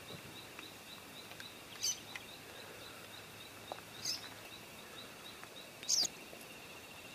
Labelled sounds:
Yellow-bellied Seedeater (Sporophila nigricollis)
- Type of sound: call
- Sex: male
- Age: adult
- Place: Parque Estadual da Serra Dourada, Mossâmedes, Goiás, Brazil
- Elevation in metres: 950
- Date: 2023-12-23 8:36
- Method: in the hand